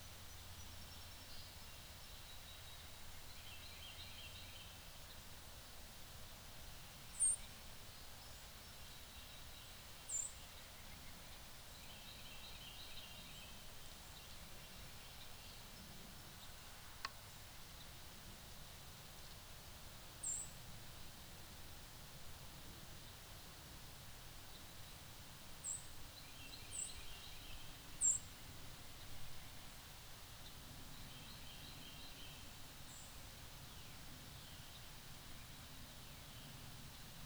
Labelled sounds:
White-throated Sparrow (Zonotrichia albicollis)
- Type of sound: flight call